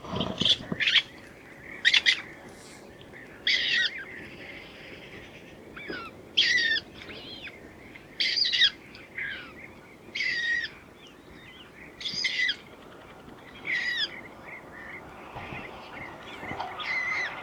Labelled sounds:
Eurasian Coot (Fulica atra)
- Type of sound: call
- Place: Vauvert, Gard, Occitanie, France
- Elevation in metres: 0
- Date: 2017-07-29 07:00
- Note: small river with reed beds and few bushes. Probably a juvenile bird ? Any idea ?